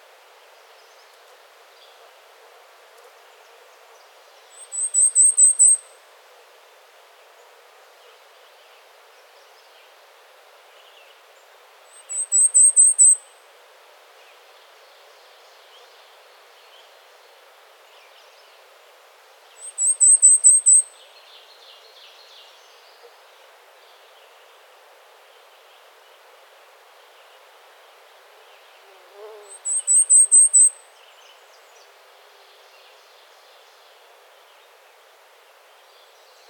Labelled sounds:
Cape May Warbler (Setophaga tigrina)
- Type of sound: song